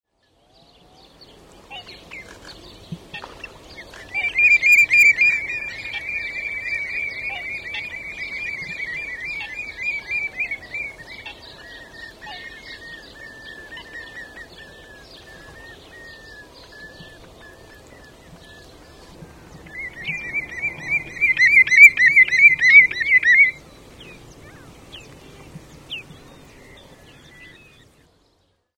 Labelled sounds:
Common Redshank (Tringa totanus)
- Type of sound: song
- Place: Cavallino-Treporti, Città Metropolitana di Venezia, Veneto, Italy
- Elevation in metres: 0
- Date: 2018-06-26 11:41